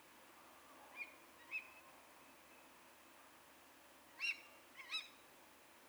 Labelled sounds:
Tawny Owl (Strix aluco)
- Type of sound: alarm call, call, flight call, nocturnal flight call
- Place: Vigo, Pontevedra, Galicia, Spain
- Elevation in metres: 40
- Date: 2023-10-10 02:53